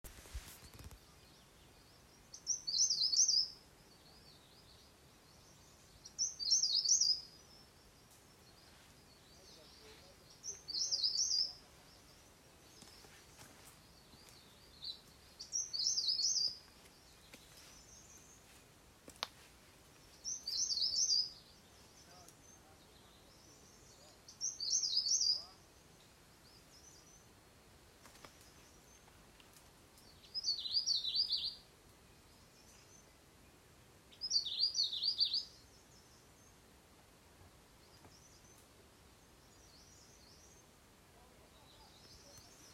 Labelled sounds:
Hainan Leaf Warbler (Phylloscopus hainanus)
- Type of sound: song
- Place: Tian Chi, Jian Feng Ling, Hainan, China
- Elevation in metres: 800
- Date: 2021-09-16 07:06